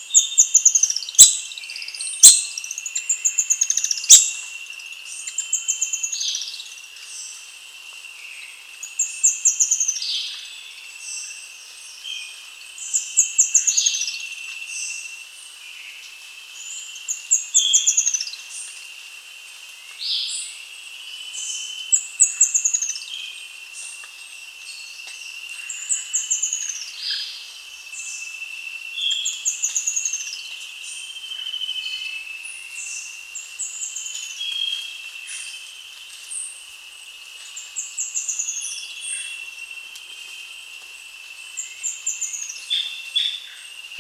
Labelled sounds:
Streak-capped Spinetail (Cranioleuca hellmayri)
- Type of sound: song